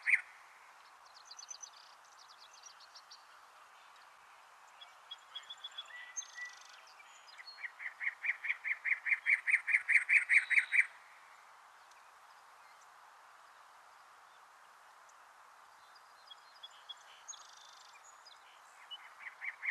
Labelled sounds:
Cactus Wren (Campylorhynchus brunneicapillus)
- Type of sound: song